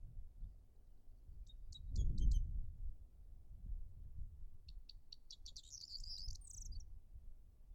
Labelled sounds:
Corn Bunting (Emberiza calandra)
- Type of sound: song
- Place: Auchnagatt, Aberdeenshire, Scotland, United Kingdom
- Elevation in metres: 70
- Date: 2016-11-09 08:00